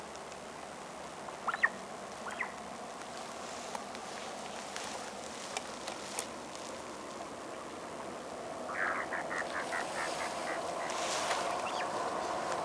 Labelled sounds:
Lichtenstein's Sandgrouse (Pterocles lichtensteinii)
- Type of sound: call, flight call
- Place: Bou Moussi, Tata Province, Souss-Massa, Morocco
- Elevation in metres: 500
- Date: 2021-11-16 18:30